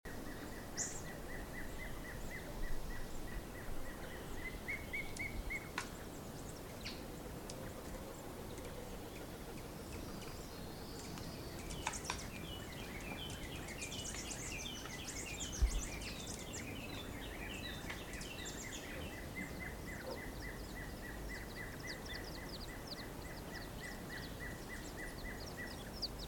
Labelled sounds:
Smoky Bush Tyrant (Myiotheretes fumigatus)
- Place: La Cristalina, Colombia
- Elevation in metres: 3300
- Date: 2002-02-20